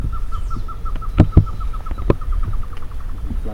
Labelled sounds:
Great Antshrike (Taraba major)
- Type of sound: song
- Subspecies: transandeanus
- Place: Manglares Churute NR, Guayas, Ecuador
- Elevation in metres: 30
- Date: 2020-02-13 10:41